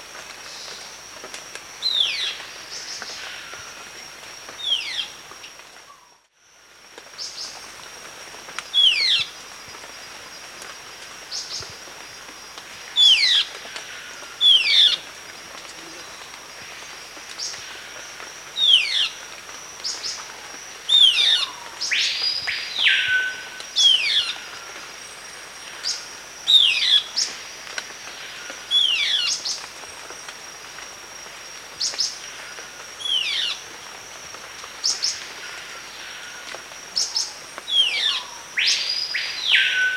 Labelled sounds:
Spot-winged Antbird (Myrmelastes leucostigma)
- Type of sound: call